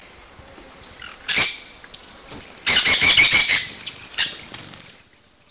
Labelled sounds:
Maroon-tailed Parakeet (Pyrrhura melanura)
- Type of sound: call
- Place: La Selva lodge, Napo, Ecuador
- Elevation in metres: 200
- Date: 1992-12-23
- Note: ID certainty 100%. (Archiv. tape 22 side B track 26 seq. A)